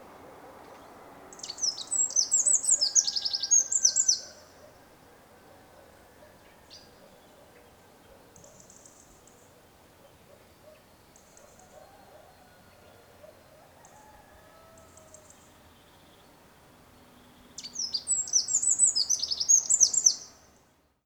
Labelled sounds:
Eurasian Wren (Troglodytes troglodytes)
- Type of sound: song